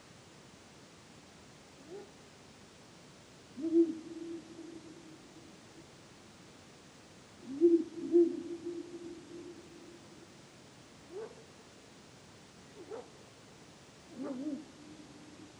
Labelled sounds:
Ural Owl (Strix uralensis)
- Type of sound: song